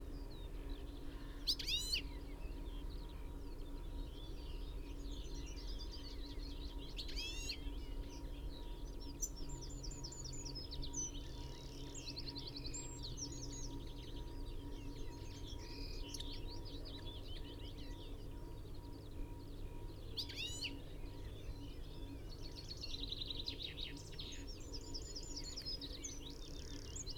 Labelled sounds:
European Goldfinch (Carduelis carduelis)
- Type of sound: call, flight call
- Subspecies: carduelis
- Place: Ryedale District, (near Weaverthorpe), North Yorkshire, England, United Kingdom
- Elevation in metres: 100
- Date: 2019-05-14 07:02
- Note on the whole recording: Goldfinch call ... not filtered ... parabolic on tripod ... background noise